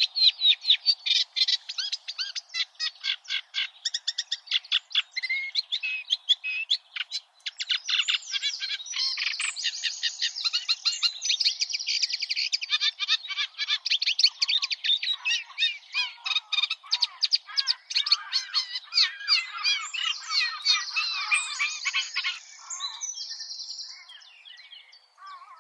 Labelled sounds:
Eurasian Reed Warbler (Acrocephalus scirpaceus)
- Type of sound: song